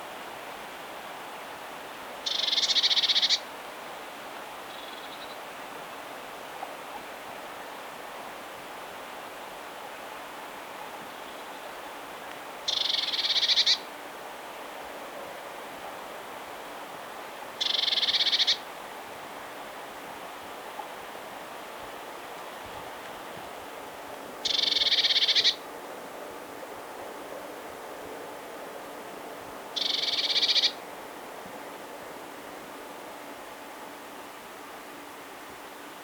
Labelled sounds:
Eurasian Blue Tit (Cyanistes caeruleus)
- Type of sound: call
- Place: Maçainhas (near Pero Soares), Guarda, Guarda, Portugal
- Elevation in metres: 700
- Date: 2021-01-12 10:30